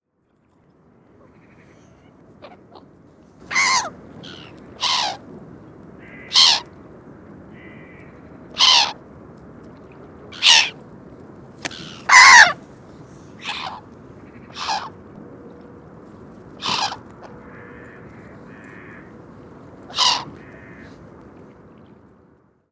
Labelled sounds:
Black-headed Gull (Chroicocephalus ridibundus)
- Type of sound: call
- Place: Elst, Overbetuwe, Gelderland, Netherlands
- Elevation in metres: 10
- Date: 2016-12-30 14:12